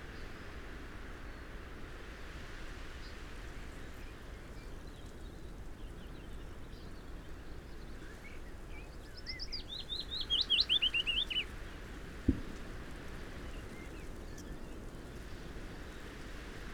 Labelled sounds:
Willow Warbler (Phylloscopus trochilus)
- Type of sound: song